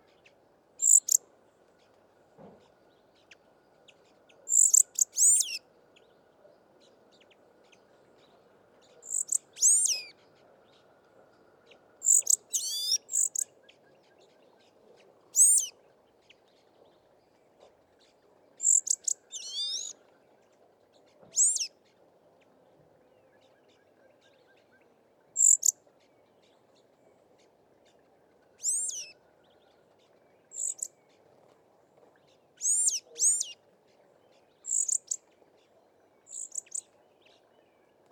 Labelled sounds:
Fiscal Flycatcher (Melaenornis silens)
- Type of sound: song